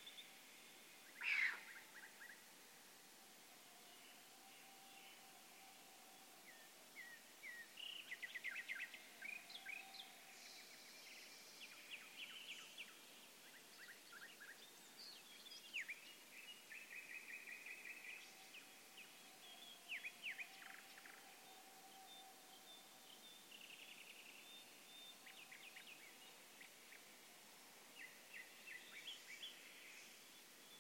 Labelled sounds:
Common Nightingale (Luscinia megarhynchos)
- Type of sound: song